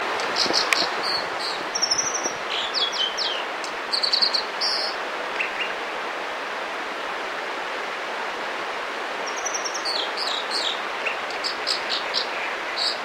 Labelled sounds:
American Dipper (Cinclus mexicanus)
- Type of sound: song
- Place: West Fork of the San Gabriel River, San Gabriel Mountains, Los Angeles County, California, United States
- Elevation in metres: 550
- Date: 2017-03-04 14:00